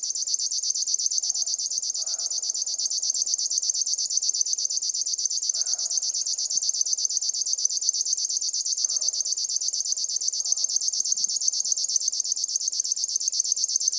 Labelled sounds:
River Warbler (Locustella fluviatilis)
- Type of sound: song